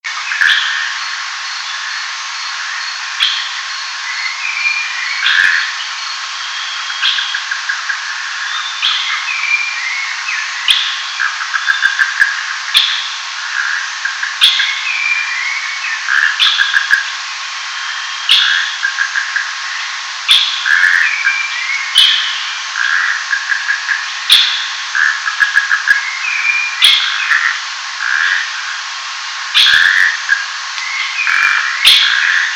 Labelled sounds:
African Goshawk (Accipiter tachiro)
- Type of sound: call
- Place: Nyumbanitu, Udzungwa Mts, Iringa Region, Tanzania
- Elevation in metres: 1720
- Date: 1992-03-28 06:12
- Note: Listen for the sharp single note calls